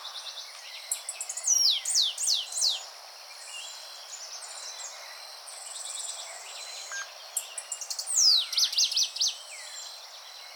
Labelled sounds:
Cabanis's Ground Sparrow (Melozone cabanisi)
- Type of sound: song